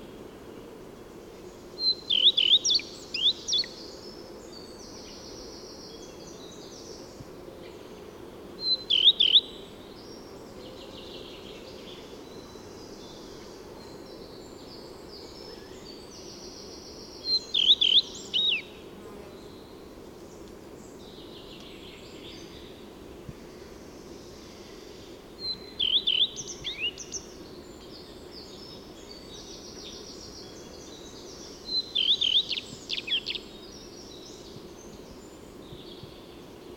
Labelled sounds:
Common Redstart (Phoenicurus phoenicurus)
- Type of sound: song